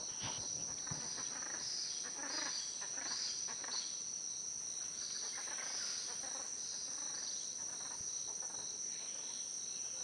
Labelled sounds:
Hartlaub's Duck (Pteronetta hartlaubii)
- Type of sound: call
- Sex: female, male
- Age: adult
- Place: Djomo, Bayanga, Sangha-Mbare, Central African Republic
- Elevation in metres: 380
- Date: 2020-12-20 07:30